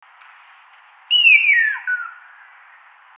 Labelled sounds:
Long-tailed Manakin (Chiroxiphia linearis)
- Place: Santa Rosa National Park, Costa Rica
- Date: 2006-05-01